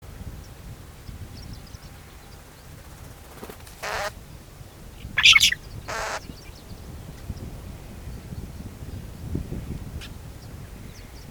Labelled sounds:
Chinese Grey Shrike (Lanius sphenocercus)
- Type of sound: call
- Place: Khasan, Khasanskiy rayon, Primorskiy kray, Russian Federation
- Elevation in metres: 30
- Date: 2015-05-27 14:00